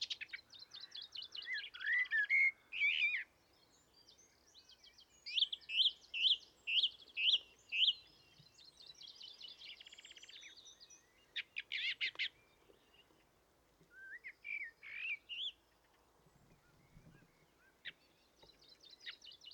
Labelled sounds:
Song Thrush (Turdus philomelos)
- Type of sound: song